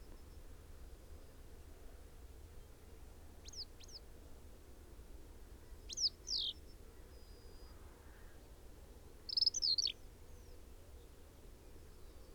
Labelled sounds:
Eurasian Skylark (Alauda arvensis)
- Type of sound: song